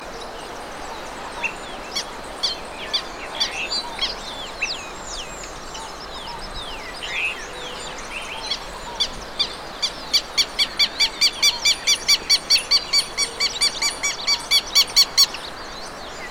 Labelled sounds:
Southern Lapwing (Vanellus chilensis)
- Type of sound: call
- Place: Posada Puente de Piedra, Falcon, Venezuela
- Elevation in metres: 0
- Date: 1997-07-05 06:00
- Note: ID certainty 100%. (Archiv. tape 60 side B track 3 seq. A)